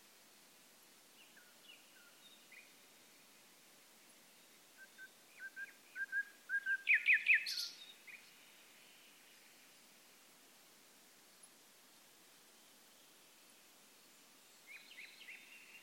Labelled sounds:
Common Nightingale (Luscinia megarhynchos)
- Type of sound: song